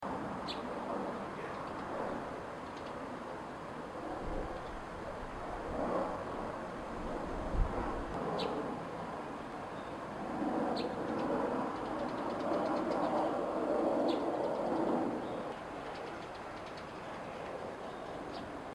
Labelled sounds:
Eurasian Tree Sparrow (Passer montanus)
- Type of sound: call
- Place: Coburg, Victoria, Australia
- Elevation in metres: 60
- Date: 2015-10-03 11:00
- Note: Two birds calling from a tree in a suburban yard. Introduced species